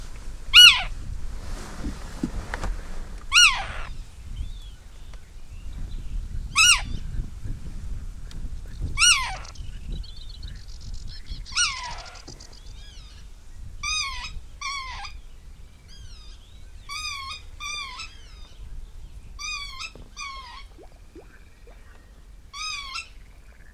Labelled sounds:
Black-tailed Godwit (Limosa limosa)
- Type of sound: alarm call, call
- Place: Gmina Radziłów, grajewski, podlaskie, Poland
- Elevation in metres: 100
- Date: 2017-06-04 08:40
- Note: male and female alarming with ther chicks nearby